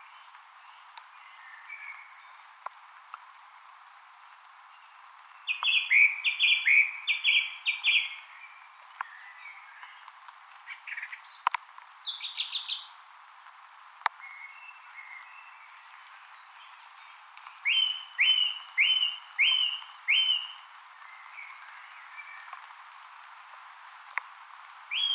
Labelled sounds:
Song Thrush (Turdus philomelos)
- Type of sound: song